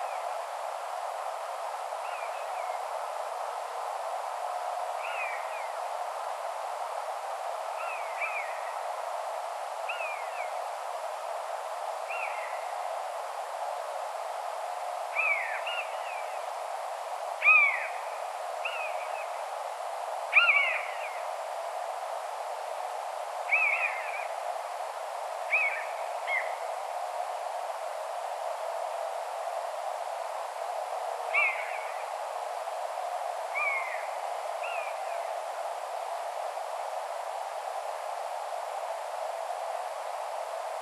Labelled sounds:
Common Buzzard (Buteo buteo)